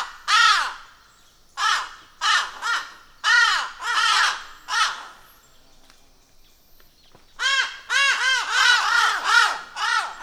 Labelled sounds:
White-billed Crow (Corvus woodfordi)
- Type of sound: call